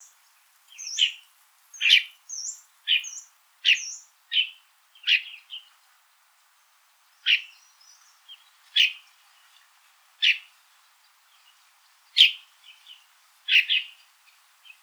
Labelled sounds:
Brown-breasted Bulbul (Pycnonotus xanthorrhous)
- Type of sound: call
- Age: adult
- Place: Mae Ngon, Fang District, Chiang Mai, Thailand
- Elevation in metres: 1600
- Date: 2024-01-24 12:38